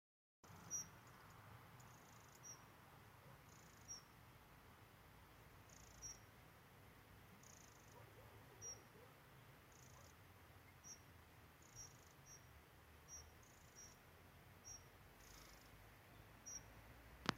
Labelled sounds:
Dunnock (Prunella modularis)
- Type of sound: call
- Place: Castel Focognano (near Rassina), Provincia di Arezzo, Toscana, Italy
- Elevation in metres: 300
- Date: 2020-11-28 16:30